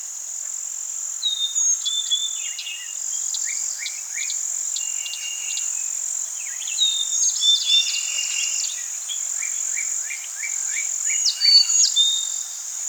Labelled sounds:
Carolina Chickadee (Poecile carolinensis)
- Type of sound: song
- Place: Mike Roess Goldhead Branch State Park, Clay County, Florida, United States
- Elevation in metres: 40
- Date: 2019-04-09 08:30
- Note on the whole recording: Bird perched unseen in some live oaks